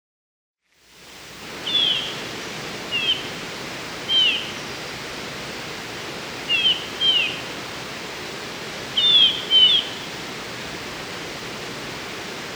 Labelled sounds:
Stripe-throated Yuhina (Yuhina gularis)
- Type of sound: call
- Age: adult
- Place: Dhap Kharka camp, Sankhuwasabha (near Yaphu), Koshi, Eastern Development Region, Nepal
- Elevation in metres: 2600
- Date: 1990-03-30 08:30